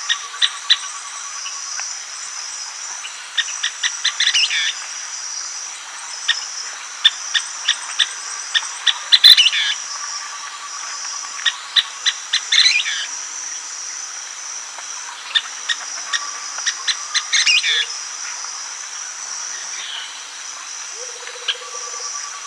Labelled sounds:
Grey-capped Flycatcher (Myiozetetes granadensis)